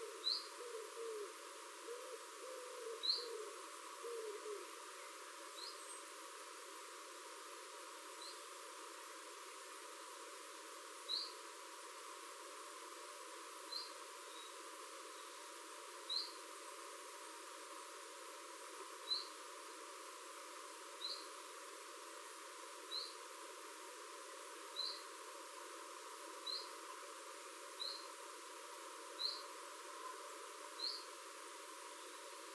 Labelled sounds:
Common Chiffchaff (Phylloscopus collybita)
- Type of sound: call